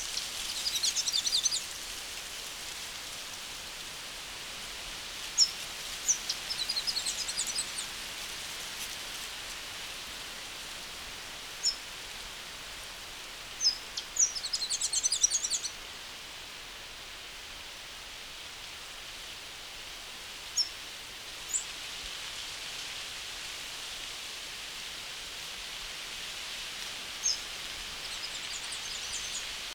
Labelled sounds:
Western Miombo Sunbird (Cinnyris gertrudis)